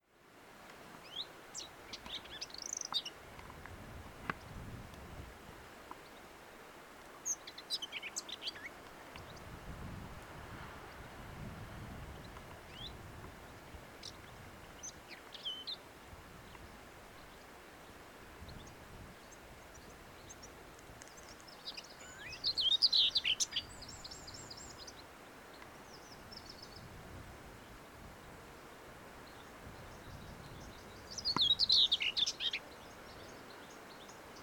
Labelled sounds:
Common Whitethroat (Curruca communis)
- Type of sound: song
- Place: Knockadoon Head, County Cork, Ireland
- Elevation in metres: 20
- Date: 2021-04-22 04:09
- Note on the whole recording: Some mostly crystallised song from a Common Whitethroat in potential breeding habitat, though a migrant passing through could possibly sing extensively also on arrival. Note the inclusion of some mimicry of, among others, House Martin and Barn Swallow. Sound is as recorded